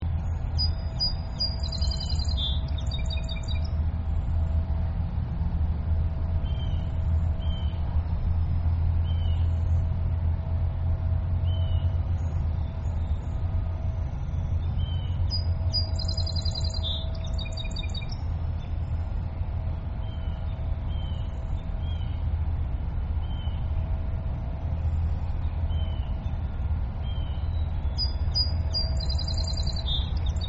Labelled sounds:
Song Sparrow (Melospiza melodia)
- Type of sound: song
- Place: Halifax, Halifax Regional Municipality, Nova Scotia, Canada
- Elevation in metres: 20
- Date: 2014-04-22 09:00